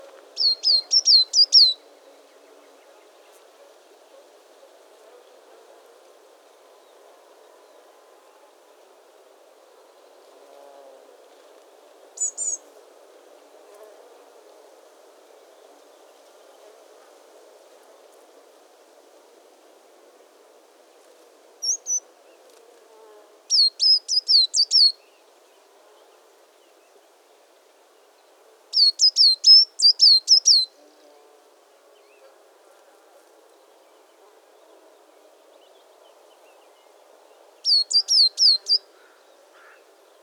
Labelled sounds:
Coal Tit (Periparus ater)
- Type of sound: call, song
- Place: Saint-Christol, Vaucluse, Provence-Alpes-Côte d'Azur, France
- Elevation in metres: 1000
- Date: 2020-06-24 10:00